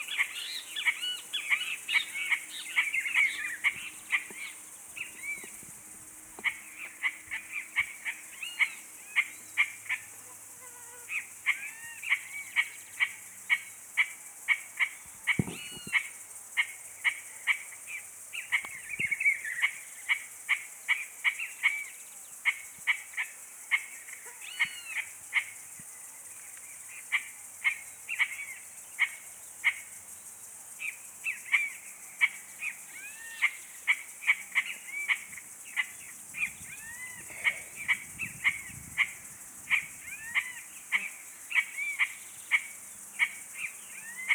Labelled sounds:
Henna-capped Foliage-gleaner (Clibanornis rectirostris)
- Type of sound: alarm call